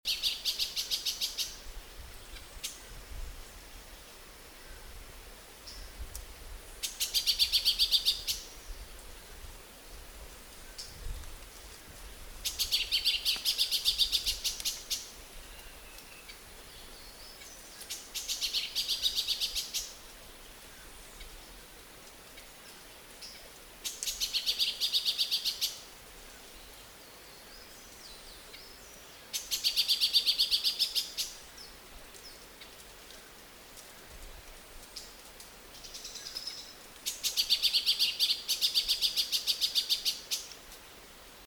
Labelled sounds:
Red-crowned Ant Tanager (Habia rubica)
- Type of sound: alarm call
- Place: Atibaia, SP, Brazil
- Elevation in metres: 900
- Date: 2012-10-01 08:15